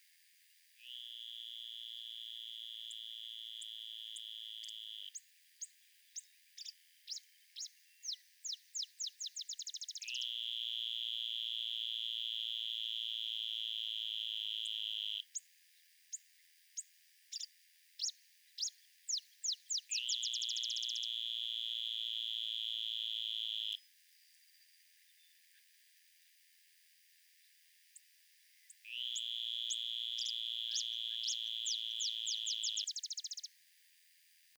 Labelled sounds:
Botteri's Sparrow (Peucaea botterii)
- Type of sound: song